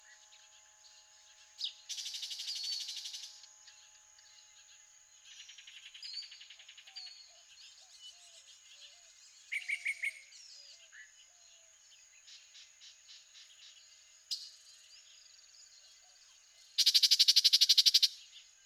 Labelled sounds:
Yellow-breasted Chat (Icteria virens)
- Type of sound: song
- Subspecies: auricollis
- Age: adult
- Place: Salina, Sinaloa, Mexico
- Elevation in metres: 0
- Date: 2020-06-27 07:30